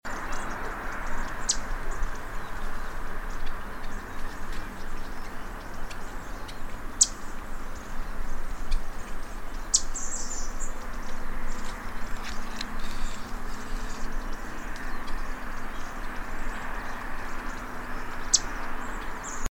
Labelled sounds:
American Yellow Warbler (Setophaga aestiva)
- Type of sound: call
- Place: Swan Lake, Victoria, Vancouver Island, BC, Canada
- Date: 2012-09-02 07:20